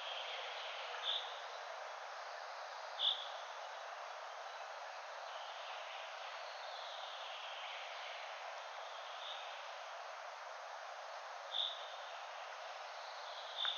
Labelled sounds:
Common Chaffinch (Fringilla coelebs)